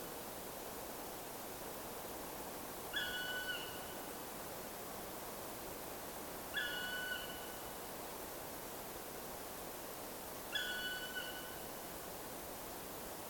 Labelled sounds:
Black Woodpecker (Dryocopus martius)